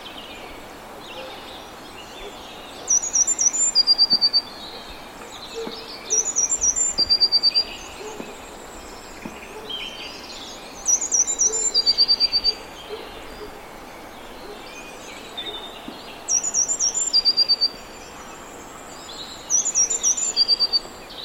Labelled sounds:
Eurasian Blue Tit (Cyanistes caeruleus)
- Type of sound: song